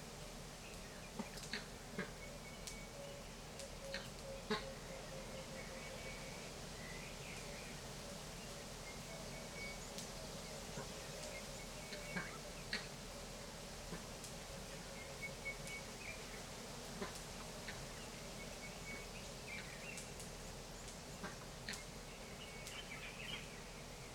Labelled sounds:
Crested Guineafowl (Guttera pucherani)
- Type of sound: call
- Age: adult
- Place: Tembe Elephant Park, South Africa
- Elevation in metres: 60
- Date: 2022-09-11 13:00
- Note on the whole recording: A small flock of guineafowl giving contact calls as they wander around our tent in the park campsite. Habitat type closed woodland